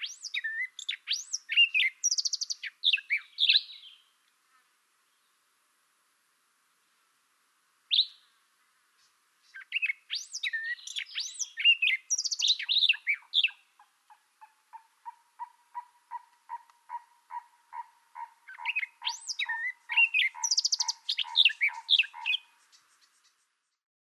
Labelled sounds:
White-throated Robin-Chat (Cossypha humeralis)
- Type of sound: song